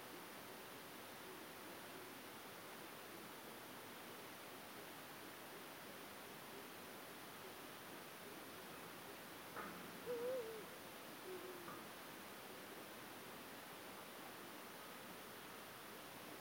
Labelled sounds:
Eurasian Eagle-Owl (Bubo bubo)
- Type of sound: song